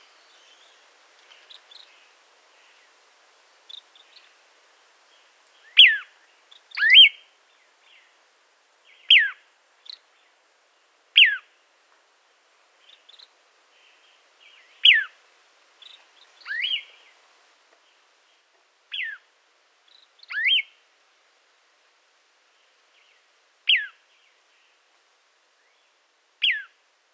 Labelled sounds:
Yungas Manakin (Chiroxiphia boliviana)
- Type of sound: call